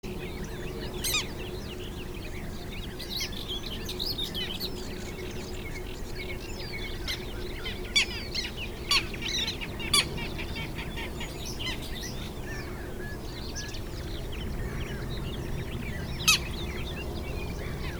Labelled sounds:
Black Tern (Chlidonias niger)
- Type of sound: flight call
- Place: Poretskiy rayon, Chuvashia, Russian Federation
- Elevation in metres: 80
- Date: 2016-05-17 04:00